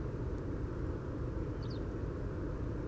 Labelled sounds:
Eurasian Skylark (Alauda arvensis)
- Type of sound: nocturnal flight call
- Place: Saint-Junien, Haute-Vienne, Nouvelle-Aquitaine, France
- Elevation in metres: 220